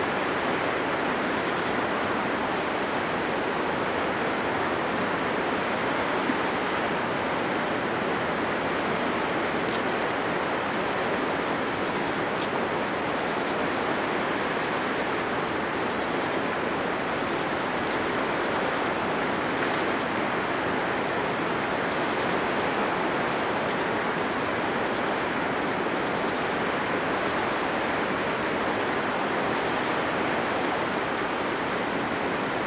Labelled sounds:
Common Sandpiper (Actitis hypoleucos)